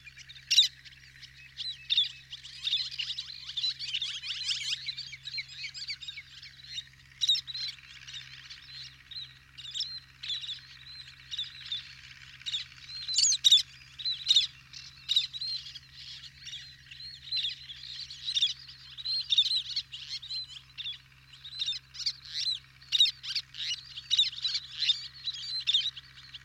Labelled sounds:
Least Tern (Sternula antillarum)
- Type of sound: alarm call, flight call
- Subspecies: browni
- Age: adult
- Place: Salina, Sinaloa, Mexico
- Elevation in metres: 0
- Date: 2020-06-27 08:00